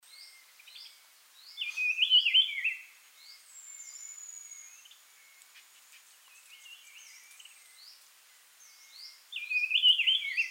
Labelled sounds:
Brown-cheeked Fulvetta (Alcippe poioicephala)
- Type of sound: song
- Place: Baan Songnok, Kaeng Krachan, Phetchaburi, Thailand
- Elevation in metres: 150
- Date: 2012-12-12 16:10
- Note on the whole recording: At least two birds singing to each other. Not seen at the time of recording, but these fulvettas were frequently seen here. Recorded from hide